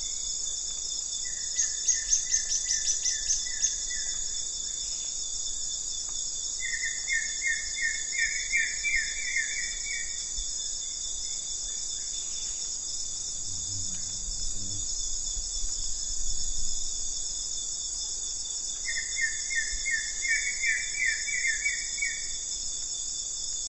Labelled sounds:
Goeldi's Antbird (Myrmeciza goeldii)
- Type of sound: song